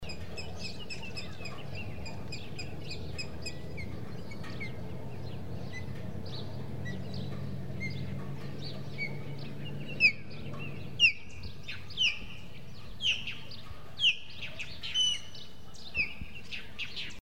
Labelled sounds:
Western Osprey (Pandion haliaetus)
- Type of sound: flight call
- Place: Puerto Lopez Mateo, Baja Sur, Mexico
- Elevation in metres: 10
- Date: 2007-03-18 07:15
- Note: bird in flight near nest in noisy town